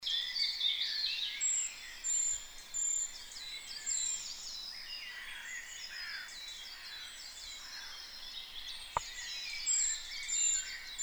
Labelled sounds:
Eurasian Treecreeper (Certhia familiaris)
- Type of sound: dawn song
- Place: Northaw, Herts, United Kingdom
- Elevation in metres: 120
- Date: 2016-05-02 05:30